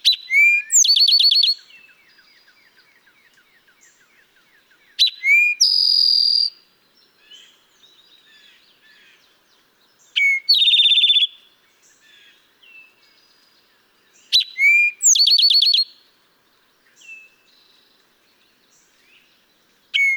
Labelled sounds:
Eastern Towhee (Pipilo erythrophthalmus)
- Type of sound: dawn song